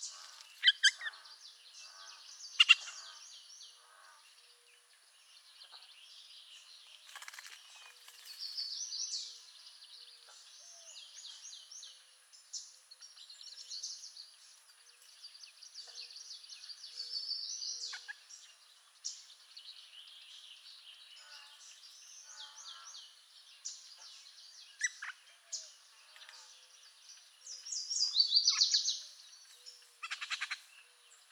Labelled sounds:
Bullock's Oriole (Icterus bullockii)
- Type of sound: subsong